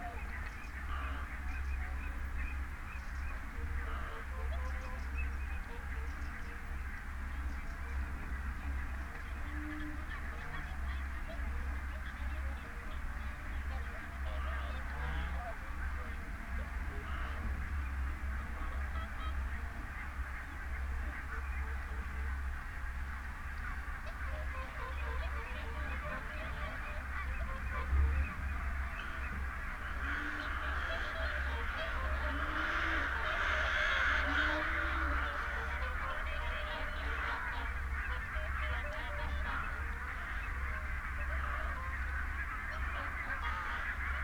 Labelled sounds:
Rook (Corvus frugilegus)